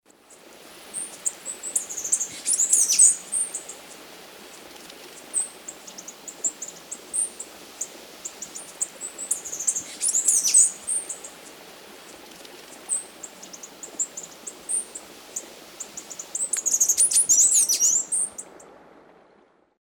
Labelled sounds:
Black-capped Hemispingus (Kleinothraupis atropileus)
- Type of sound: song
- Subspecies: atropileus
- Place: Napo: upper Cordillera de los Huacamayos, Ecuador
- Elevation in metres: 2100